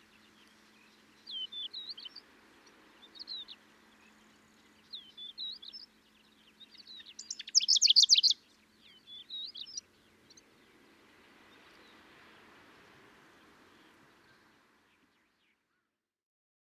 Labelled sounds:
Middendorff's Grasshopper Warbler (Helopsaltes ochotensis)